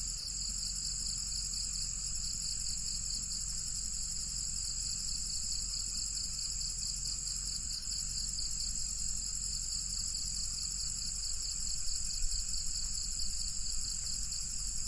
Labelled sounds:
Banggai Scops Owl (Otus mendeni)
- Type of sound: call